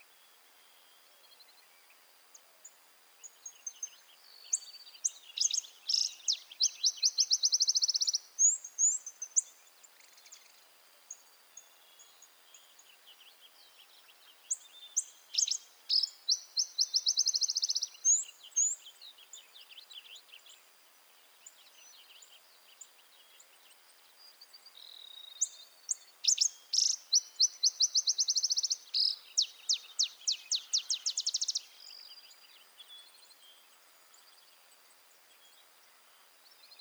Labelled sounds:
Botteri's Sparrow (Peucaea botterii)
- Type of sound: song